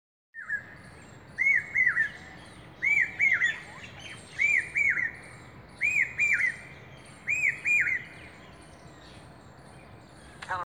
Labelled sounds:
Common Hawk-Cuckoo (Hierococcyx varius)
- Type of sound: call
- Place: Amritsar, Amritsar, Punjab, India
- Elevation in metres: 220
- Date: 2017-02-07 08:30